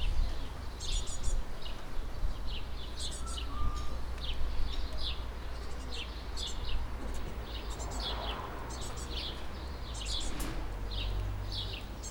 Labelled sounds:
Great Tit (Parus major)